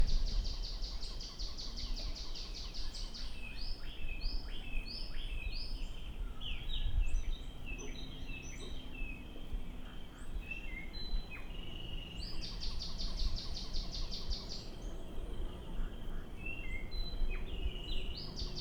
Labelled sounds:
Sepia-brown Wren (Cinnycerthia olivascens)
- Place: Villamaría, Caldas, Colombia
- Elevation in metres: 2500
- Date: 2021-01-20 06:30